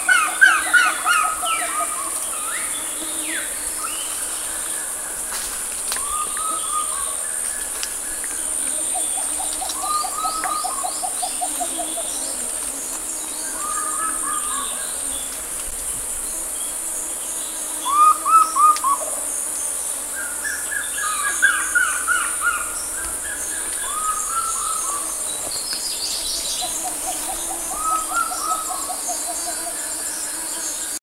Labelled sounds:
Coquerel's Coua (Coua coquereli)
- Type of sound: song